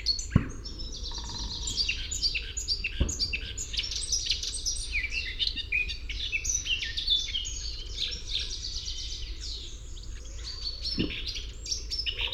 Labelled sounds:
Eurasian Blackcap (Sylvia atricapilla)
- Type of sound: song